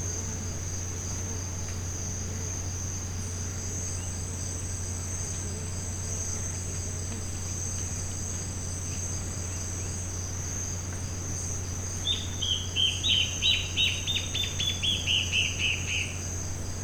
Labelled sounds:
Yellow-browed Antbird (Hypocnemis hypoxantha)